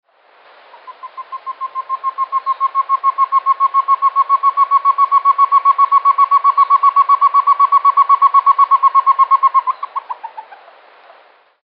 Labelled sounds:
Short-tailed Antthrush (Chamaeza campanisona)
- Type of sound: song
- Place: PP Salto Encantando, Misiones, Argentina